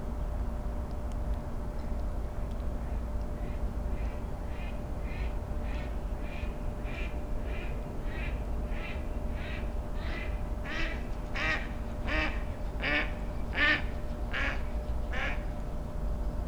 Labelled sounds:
Mallard (Anas platyrhynchos)
- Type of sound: nocturnal flight call
- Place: Arrondissement de Meaux (near Mouroux), Seine-et-Marne, Île-de-France, France
- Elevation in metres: 110
- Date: 2024-02-05 22:20